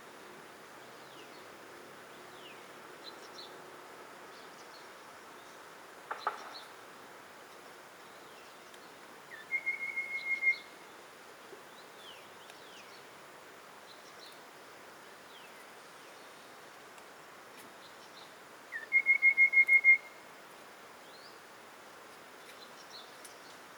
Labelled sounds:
Rufous-capped Babbler (Cyanoderma ruficeps)
- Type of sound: song